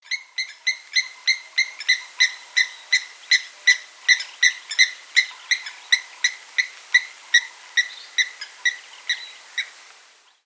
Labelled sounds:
Blacksmith Lapwing (Vanellus armatus)
- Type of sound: call, flight call
- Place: Ndlambe Local Municipality (near Boesmansriviermond), Western District, Eastern Cape, South Africa
- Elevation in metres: 10
- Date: 2021-07-11 09:45